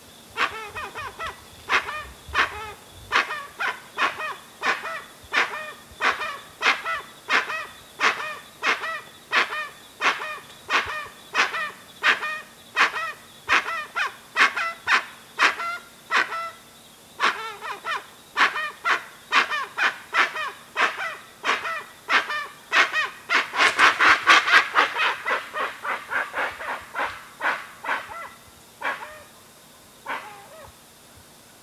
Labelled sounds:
Dusky-legged Guan (Penelope obscura)
- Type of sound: ID certainty 100%. (Archiv. tape 328 side A track 42 seq. A)